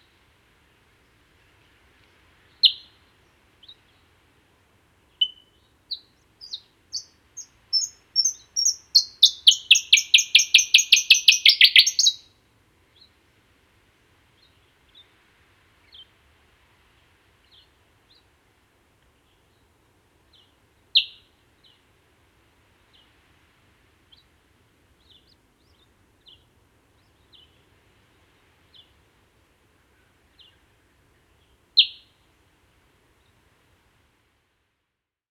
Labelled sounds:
Noisy Scrubbird (Atrichornis clamosus)
- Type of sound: song